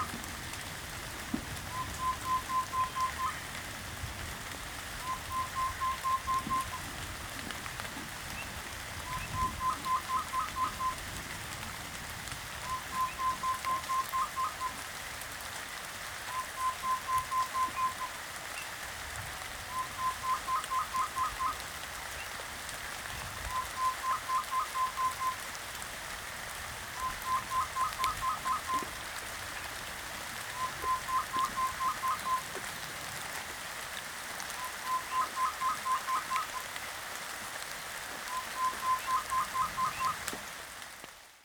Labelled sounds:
White-spotted Flufftail (Sarothrura pulchra)
- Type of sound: song